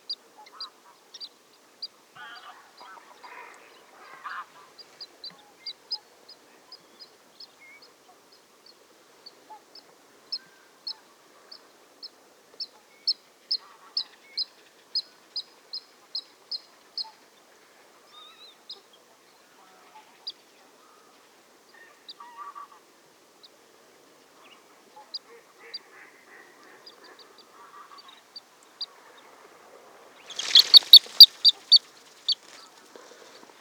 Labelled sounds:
Little Stint (Calidris minuta)